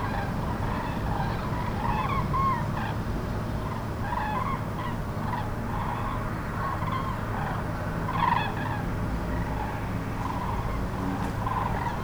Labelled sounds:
Common Crane (Grus grus)
- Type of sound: flight call